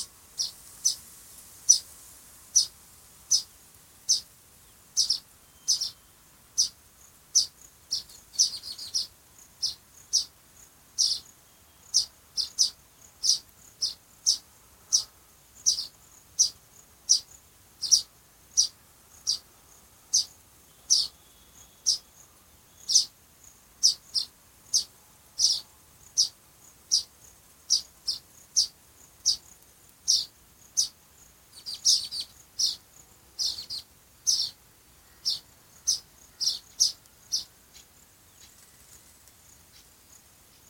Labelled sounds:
Streaked Weaver (Ploceus manyar)